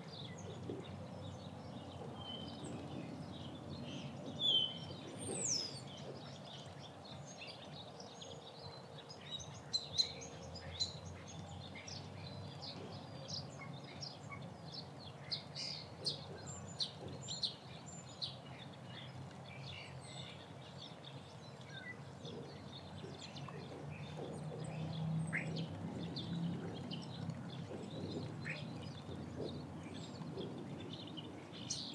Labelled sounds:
Common Starling (Sturnus vulgaris)